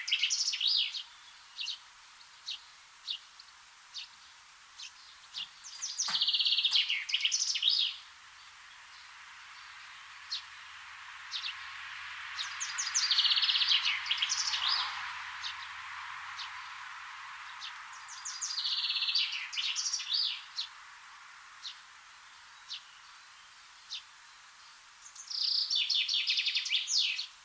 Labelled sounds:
Common Chaffinch (Fringilla coelebs)
- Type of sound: song